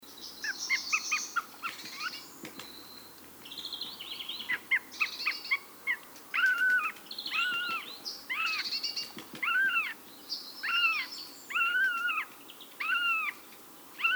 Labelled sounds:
Eurasian Jay (Garrulus glandarius)
- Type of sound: song
- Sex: male
- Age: adult
- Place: Helgøya, Ringsaker, Hedmark, Norway
- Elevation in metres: 280
- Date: 2022-03-15 10:04